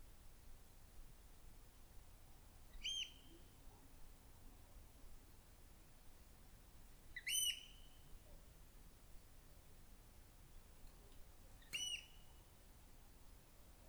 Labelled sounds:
Eurasian Oystercatcher (Haematopus ostralegus)
- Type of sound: nocturnal flight call
- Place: Great Britain (near Ulverston), Cumbria, England, United Kingdom
- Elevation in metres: 20
- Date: 2020-05-07 23:49
- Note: Short sample of a total of 16 calls given over urban area